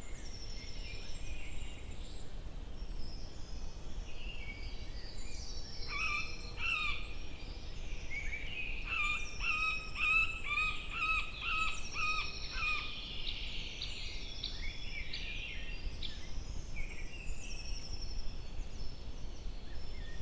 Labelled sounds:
Middle Spotted Woodpecker (Dendrocoptes medius)
- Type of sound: song